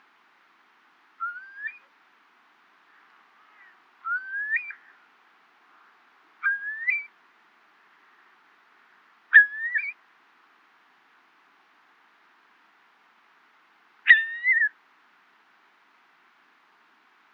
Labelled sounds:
Eurasian Curlew (Numenius arquata)
- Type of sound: call
- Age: adult
- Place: South Lakeland District, Cumbria, England, United Kingdom
- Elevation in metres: 10
- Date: 2023-06-02 14:00